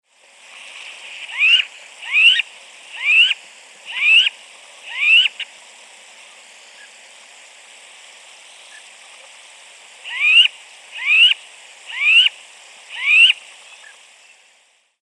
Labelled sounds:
Chiloe Wigeon (Mareca sibilatrix)
- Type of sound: call
- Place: PN Lago Puelo, Chubut, Argentina